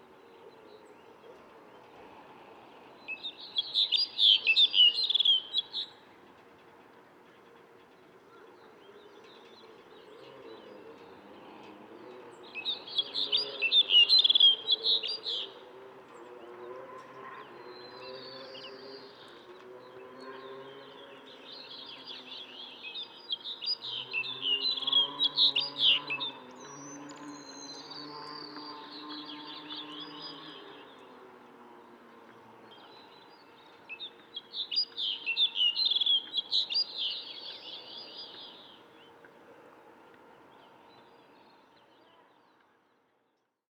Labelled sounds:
Snow Bunting (Plectrophenax nivalis)
- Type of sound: song